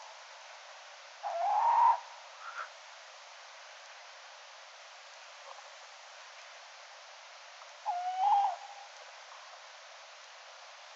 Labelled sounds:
Tawny Owl (Strix aluco)
- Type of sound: call